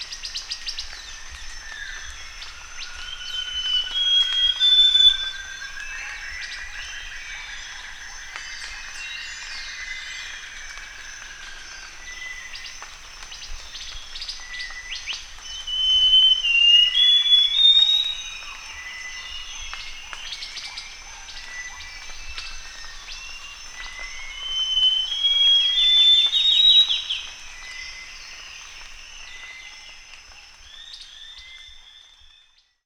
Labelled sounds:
Scaly-crowned Babbler (Malacopteron cinereum)
- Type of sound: song